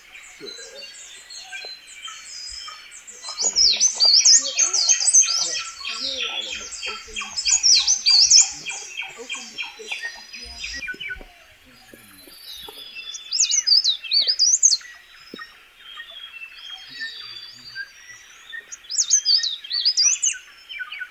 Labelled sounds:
Timor Leaf Warbler (Phylloscopus presbytes)
- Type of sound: song
- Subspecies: floresianus
- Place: Golo Lusang, Flores, Indonesia
- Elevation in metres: 1100
- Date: 2015-06-24 08:00